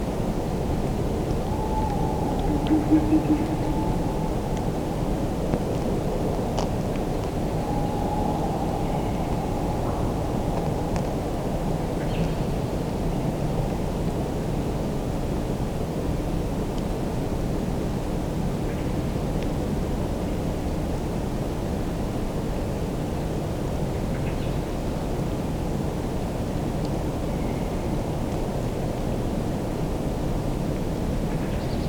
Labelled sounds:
Ural Owl (Strix uralensis)
- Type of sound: alarm call
- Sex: female
- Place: Gisslaren, Uppland, Sweden
- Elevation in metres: 30
- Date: 2021-02-28 17:29
- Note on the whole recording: The mystery is neither the Strix uralensis producing defensive calls, nor the Strix aluco, but the hoarse calls heard 03:06, 01:34, 01:03, 00:37 and 02:04